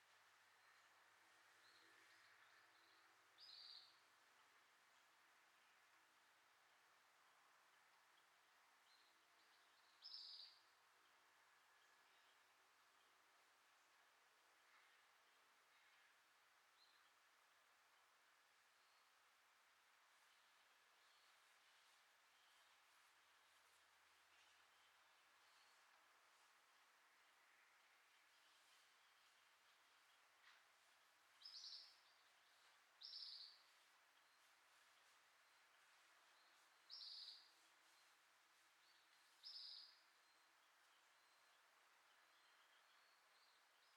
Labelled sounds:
Tropical Kingbird (Tyrannus melancholicus)
- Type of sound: Dawn song